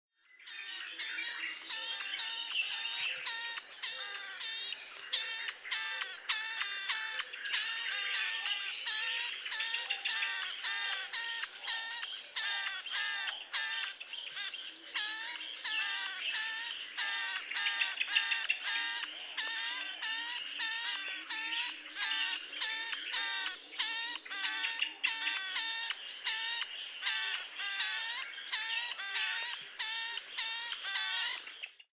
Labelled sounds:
Grey-backed Camaroptera (Camaroptera brevicaudata)
- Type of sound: call
- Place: Nyachisala Forest, Kakoma, Mwinilunga, Northwestern Province, Zambia
- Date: 2019-09-18 06:00